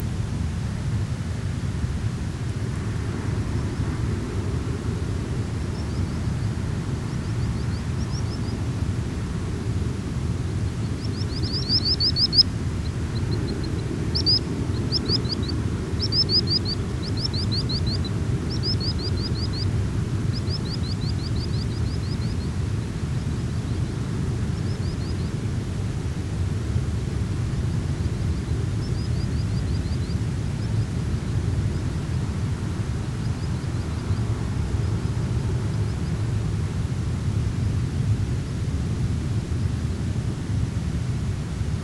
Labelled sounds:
Common Sandpiper (Actitis hypoleucos)
- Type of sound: nocturnal flight call
- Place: Tory Island, County Donegal, County Donegal, Ireland
- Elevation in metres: 10
- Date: 2021-09-19 04:00